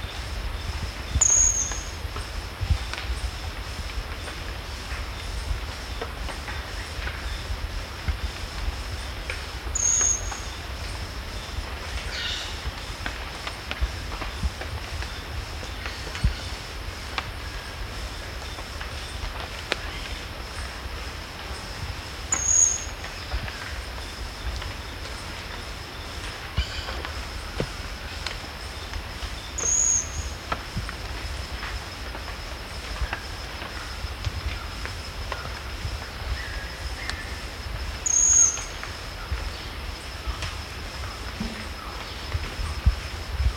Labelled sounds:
Makira Dwarf Kingfisher (Ceyx gentianus)
- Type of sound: call